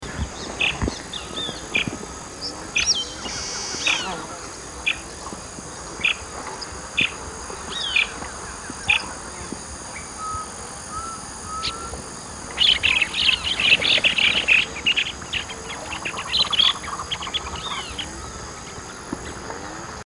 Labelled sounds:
Pectoral Sandpiper (Calidris melanotos)
- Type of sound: call, flight call
- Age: adult
- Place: Rio Javarí, AM. Reserva Natural Palmarí, Brazil
- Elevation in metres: 80
- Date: 2020-09-22 17:00